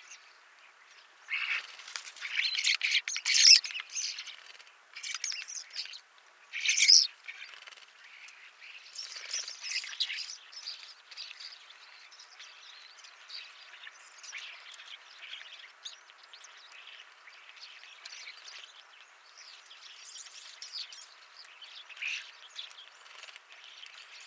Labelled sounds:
Common Starling (Sturnus vulgaris)